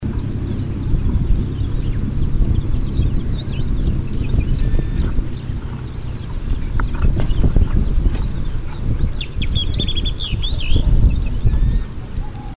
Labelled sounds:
Tricolored Munia (Lonchura malacca)
- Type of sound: call
- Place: kosamba, India
- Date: 2012-07-08